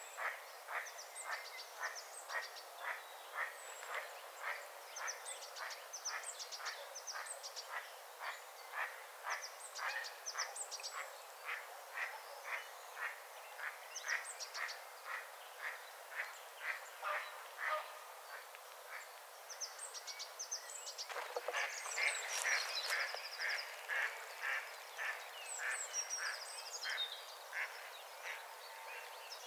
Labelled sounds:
Mallard (Anas platyrhynchos)
- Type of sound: alarm call, flight call
- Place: Latrille, Pyrénées-Atlantiques, Aquitaine, France
- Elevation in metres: 200
- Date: 2023-03-15 08:30